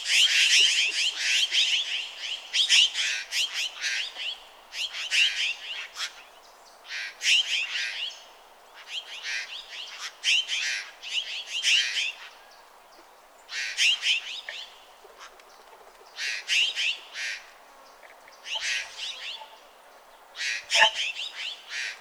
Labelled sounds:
Transvolcanic Jay (Aphelocoma ultramarina)
- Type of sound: call